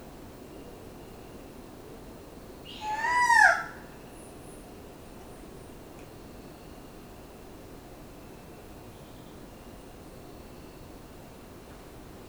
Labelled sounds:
Black-banded Owl (Strix huhula)
- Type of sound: call